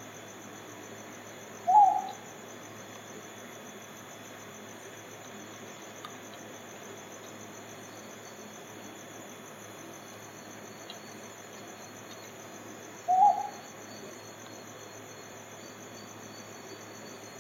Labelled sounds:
Pemba Scops Owl (Otus pembaensis)
- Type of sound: song